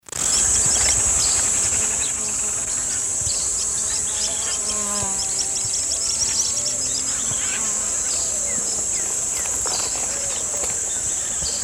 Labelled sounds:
Swallow-winged Puffbird (Chelidoptera tenebrosa)
- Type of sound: call, calls
- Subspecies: tenebrosa
- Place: Pastaza: Isla Sharamentsa, Río Pastaza, Ecuador
- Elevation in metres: 260
- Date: 1996-10-23 7:45